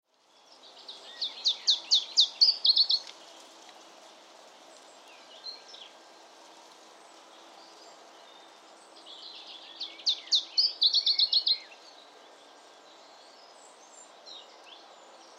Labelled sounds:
Iberian Chiffchaff (Phylloscopus ibericus)
- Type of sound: song
- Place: Sisalde, Ames, A Coruña, Galicia, Spain
- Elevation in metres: 30
- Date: 2022-02-25 13:30
- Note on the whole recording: Sings while jumping in the branches of a willow . HPF 1200 Hz Recorded in the same place than the XC703640, Probably the same bird